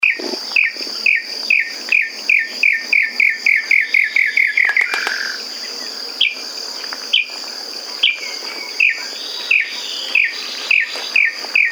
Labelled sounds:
White-winged Swamp Warbler (Bradypterus carpalis)
- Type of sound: song
- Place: Busiro, Wakiso, Central Region, Uganda
- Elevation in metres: 1200
- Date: 2012-08-27 08:00